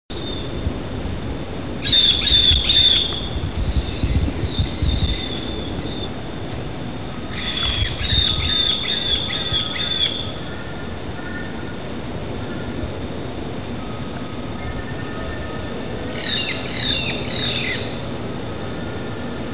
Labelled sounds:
Black-headed Parrot (Pionites melanocephalus)
- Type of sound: call
- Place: Brazil Saracá-Taquera National Forest, Porto Trombetas, PA, Brazil
- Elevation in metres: 150
- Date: 2008-06-10